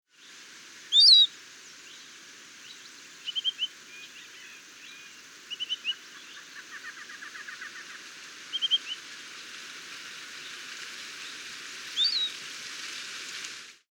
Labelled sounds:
Piratic Flycatcher (Legatus leucophaius)
- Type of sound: song
- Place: Las Heliconias Lodge, Alajuela, Costa Rica
- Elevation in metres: 800
- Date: 2010-03-24 16:40